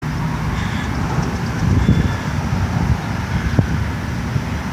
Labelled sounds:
Intermediate Egret (Ardea intermedia)
- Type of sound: call, flight call
- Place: Tambon Lahan, Amphoe Bang Bua Thong, Chang Wat Nonthaburi, Thailand
- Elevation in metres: 0
- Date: 2018-02-04 12:30